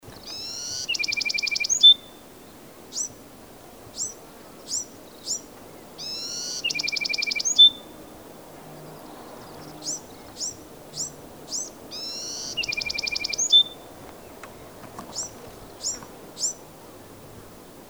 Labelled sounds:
Bewick's Wren (Thryomanes bewickii)
- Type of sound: song
- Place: Bear Valley Road, Sierra County, California, United States
- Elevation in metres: 1800
- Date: 2015-05-22 13:54